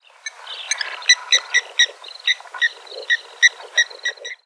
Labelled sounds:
Curlew Sandpiper (Calidris ferruginea)
- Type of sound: call
- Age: adult
- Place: City of Matlosana (near Klerksdorp), Southern DC, North West, South Africa
- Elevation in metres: 1300
- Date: 2019-11-24 15:30
- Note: Soft twittering sounds behind the Blacksmith Lapwing